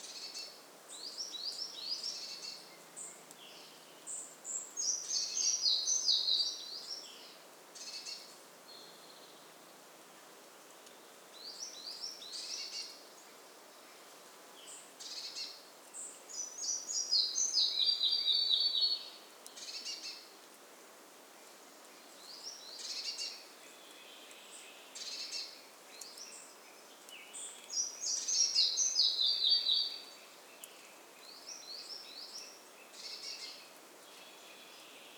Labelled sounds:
Red-breasted Flycatcher (Ficedula parva)
- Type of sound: song